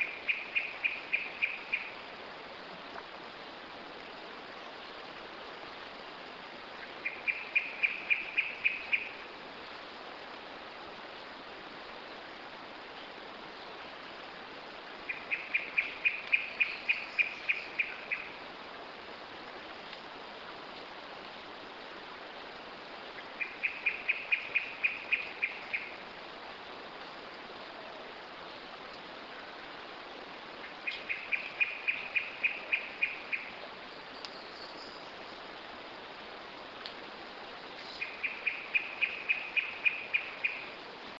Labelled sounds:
White-collared Foliage-gleaner (Anabazenops fuscus)
- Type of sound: song